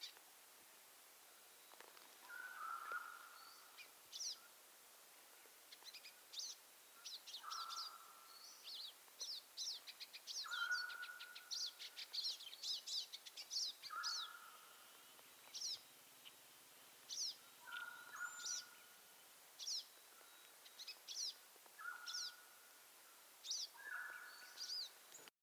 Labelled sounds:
Pine Siskin (Spinus pinus)